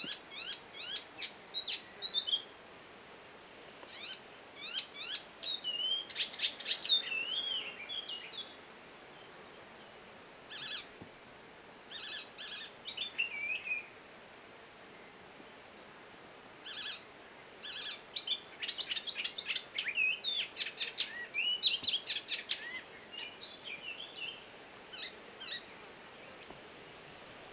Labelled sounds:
Icterine Warbler (Hippolais icterina)
- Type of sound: song